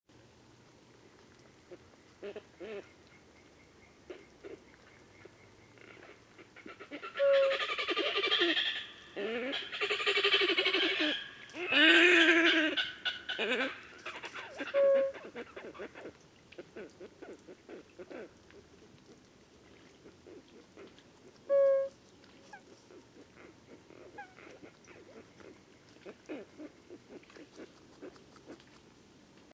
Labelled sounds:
Red-necked Grebe (Podiceps grisegena)
- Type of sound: call
- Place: Baldringe, Skåne, Sweden
- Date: 2009-05-15
- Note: Fire-bellied toad (bombina bombina) in background